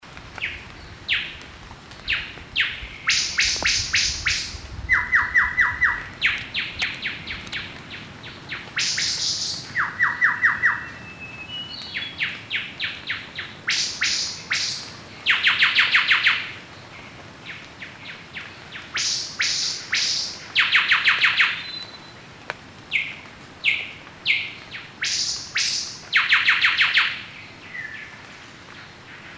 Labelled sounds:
Oriole Whistler (Pachycephala orioloides)
- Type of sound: song
- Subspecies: christophori
- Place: Baranaigasi Ridge, Makira, Solomon Islands
- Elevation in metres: 900
- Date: 2006-12-01 06:00
- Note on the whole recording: Not seen. Tape ref. A 649-668